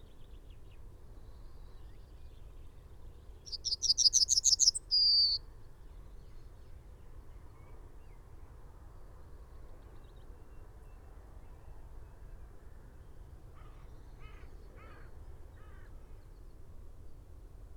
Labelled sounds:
Yellowhammer (Emberiza citrinella)
- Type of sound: song